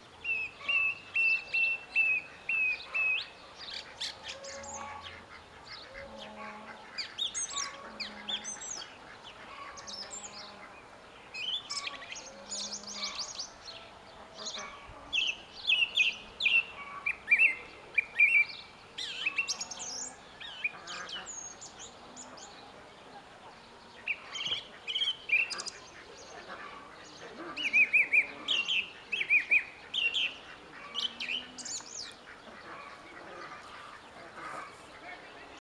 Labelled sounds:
Song Thrush (Turdus philomelos)
- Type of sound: song